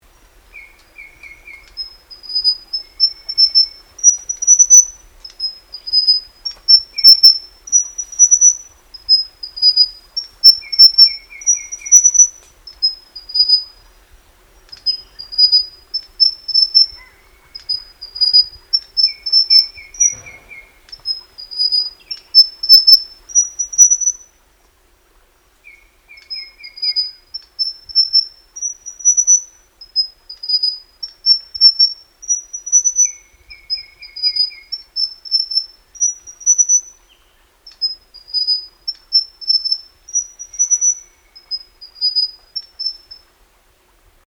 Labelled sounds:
Spotted Elachura (Elachura formosa)
- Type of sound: song
- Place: Bompu, Arunachal Pradesh, India
- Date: 2009-02-18
- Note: Singing from dense bamboo at Bompu Camp, Eagle Nest